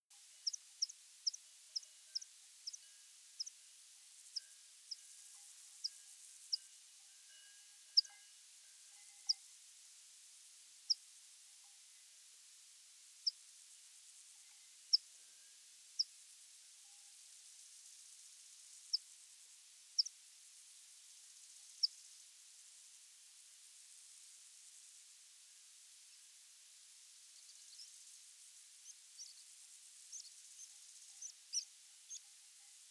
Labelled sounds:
Meadow Pipit (Anthus pratensis)
- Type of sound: call
- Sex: male
- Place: Mont-Dore, Puy-de-Dôme, Auvergne-Rhône-Alpes, France
- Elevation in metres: 1400
- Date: 2019-08-23 18:30
- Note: Bird calling from a barbed fence near the ruins of a farm in a summer pasture, joined by other birds it at the end of the recording. Background noises: bugs, cowbells Distance: <5m Equipment: Tascam DR-100mkIII + Sennheiser ME66/K6 + Rycote Super Softie Edits: -12dB high-pass filter at 4000Hz